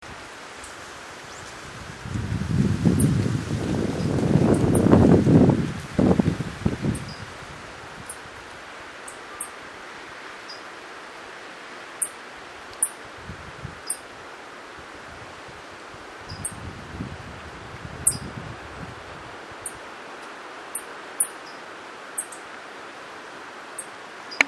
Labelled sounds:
Saffron-billed Sparrow (Arremon flavirostris)
- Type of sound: song
- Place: Porto Estrela, Mato Grosso, Brazil
- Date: 2017-06-20 07:30